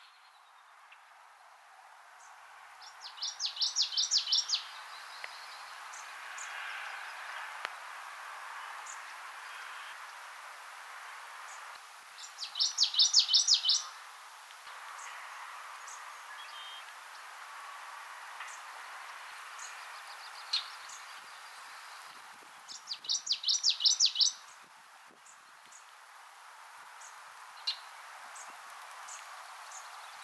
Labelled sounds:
Common Yellowthroat (Geothlypis trichas)
- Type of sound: song
- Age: adult
- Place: Swan Lake, Victoria, Vancouver Island, BC, Canada
- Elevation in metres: 10
- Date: 2022-05-06 17:30
- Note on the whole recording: Five calls from single individual close to lollipop boardwalk. Emerged from reeds for viewing for several minutes